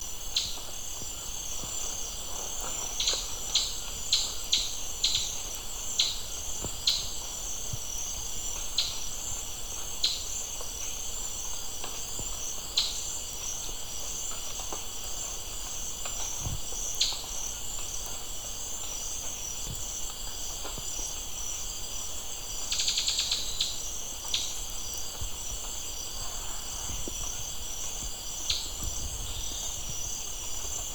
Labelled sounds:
Fiery Topaz (Topaza pyra)
- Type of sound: song
- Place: Cucuy road north of Sao Gabriel da Cachoeira, Amazonas, Brazil
- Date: 2006-07-24 17:00
- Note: ID certainty 100%. (Archiv. tape 394 side A track 21 seq. D)